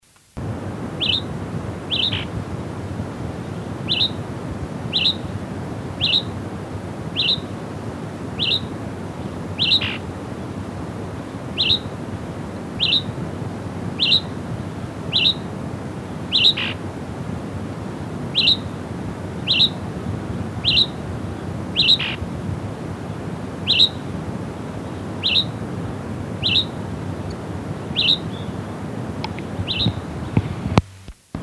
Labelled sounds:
Sierran Elaenia (Elaenia pallatangae)
- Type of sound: dawn song
- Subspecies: pallatangae
- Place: Imbabura: 7 km NE Apuela: Quebrada El Recreo, Ecuador
- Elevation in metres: 2200
- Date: 1987-06-12 06:00